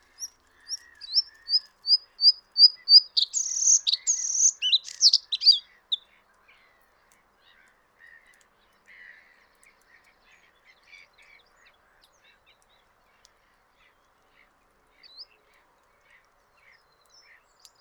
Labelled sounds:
Bluethroat (Luscinia svecica)
- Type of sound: song